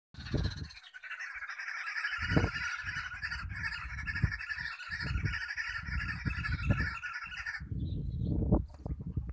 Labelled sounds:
Green Wood Hoopoe (Phoeniculus purpureus)
- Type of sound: call
- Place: kwakilusu, oloitoktok, Kenya
- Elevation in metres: 1400
- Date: 2017-06-28 16:28
- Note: noisy chattering from a flock on the fence post